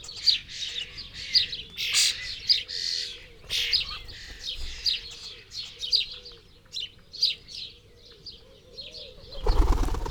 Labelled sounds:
Common Starling (Sturnus vulgaris)